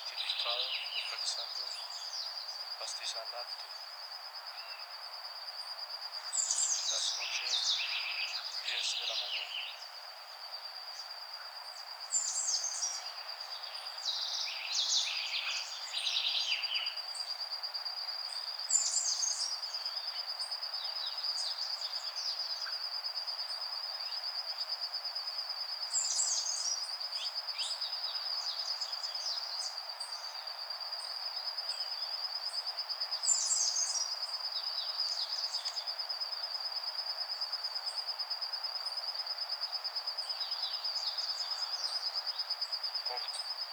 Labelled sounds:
Dull-colored Grassquit (Asemospiza obscura)
- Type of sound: song